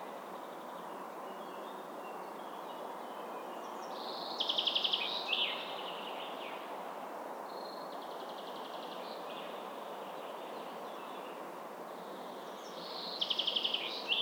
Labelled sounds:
Common Chaffinch (Fringilla coelebs)
- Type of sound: song